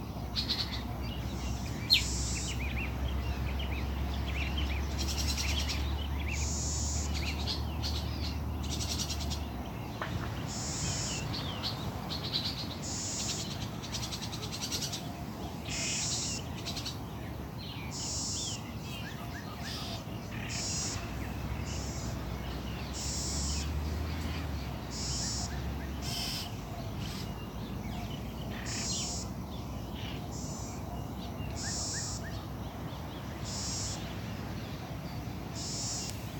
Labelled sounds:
White-gaped Honeyeater (Stomiopera unicolor)
- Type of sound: call